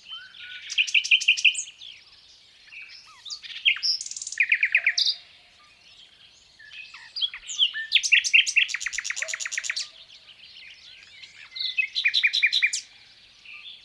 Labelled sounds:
Common Nightingale (Luscinia megarhynchos)
- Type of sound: song